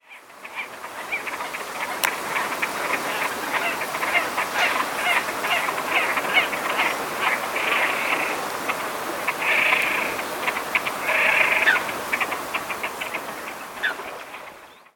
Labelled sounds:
Great Crested Grebe (Podiceps cristatus)
- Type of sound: call
- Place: Maraschina, Peschiera del Garda, Verona, Veneto, Italy
- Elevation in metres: 70
- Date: 2019-01-20 10:30